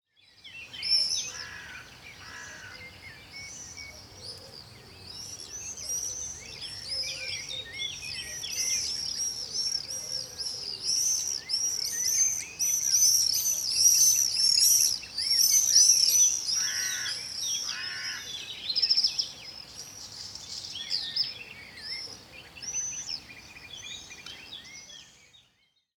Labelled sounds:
Common Swift (Apus apus)
- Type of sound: flight call
- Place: Cordes-sur-Ciel, Tarn, Occitanie, France
- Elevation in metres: 280
- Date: 2022-05-21 20:20
- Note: High-pass filtered. fr-2 + clippy em272